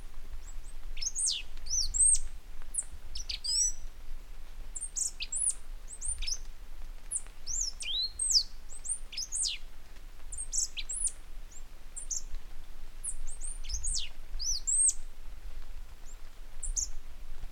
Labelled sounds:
Grey-browed Brushfinch (Arremon assimilis)